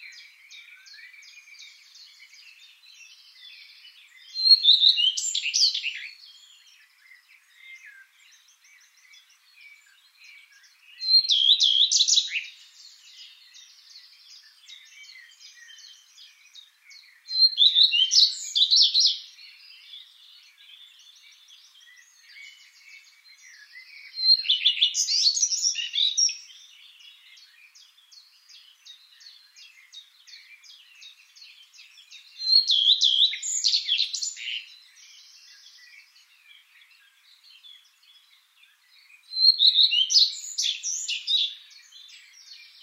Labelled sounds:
Common Redstart (Phoenicurus phoenicurus)
- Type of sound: song